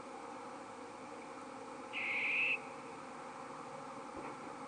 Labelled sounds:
American Barn Owl (Tyto furcata)
- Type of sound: flight call
- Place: East Marlborough (near Kennett Square), Chester County, Pennsylvania, United States
- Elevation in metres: 110
- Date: 2014-10-19 21:30